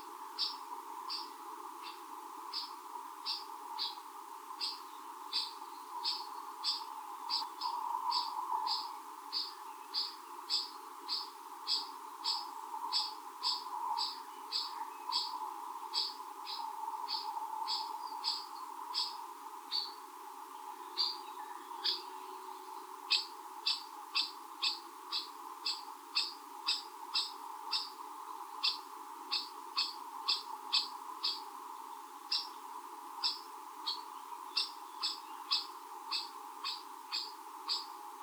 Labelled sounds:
Great Spotted Woodpecker (Dendrocopos major)
- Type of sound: alarm call